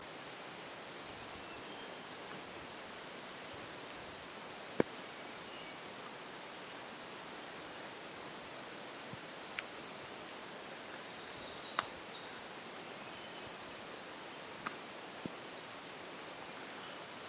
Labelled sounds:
Clay-colored Sparrow (Spizella pallida)
- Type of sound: song
- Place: Algonquin Highlands, Haliburton County, Ontario, Canada
- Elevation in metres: 380
- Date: 2015-06-27 10:00
- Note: Still trying to identify this creature singing at 1, 7 and 14.5 seconds? Think it is a bird because it seems to move large distances when I try to get close. Singing from Mature White Pine Hemlock slope adjacent to lake. Repeats this double trill once every 3 seconds. Can't get any better quality as it is singing across the water. In addition to listed species, background may also include calling Swainson's Thrush